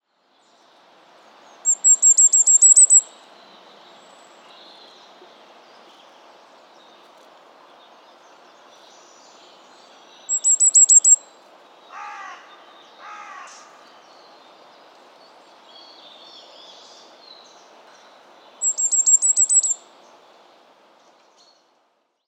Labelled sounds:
Common Firecrest (Regulus ignicapilla)
- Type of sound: call
- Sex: male
- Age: adult
- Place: Sisalde, Ames, A Coruña, Galicia, Spain
- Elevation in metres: 30
- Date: 2023-12-24 11:00